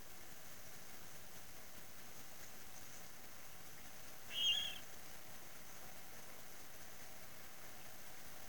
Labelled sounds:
Water Rail (Rallus aquaticus)
- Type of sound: nocturnal flight call
- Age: adult
- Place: Coddstown, Wexford, County Wexford, Ireland
- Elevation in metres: 0
- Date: 2024-03-23 23:30